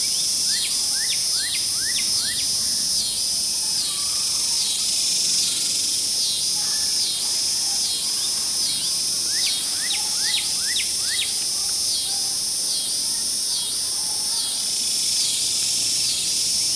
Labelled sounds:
Northern Cardinal (Cardinalis cardinalis)
- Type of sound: call